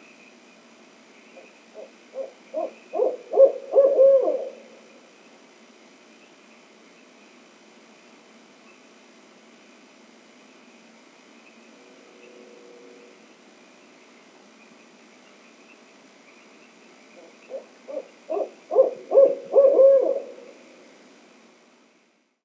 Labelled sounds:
Barred Owl (Strix varia)
- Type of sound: duet